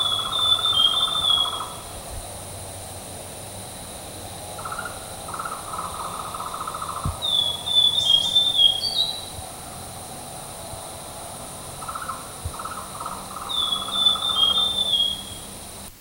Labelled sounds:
Pale Blue Flycatcher (Cyornis unicolor)
- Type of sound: song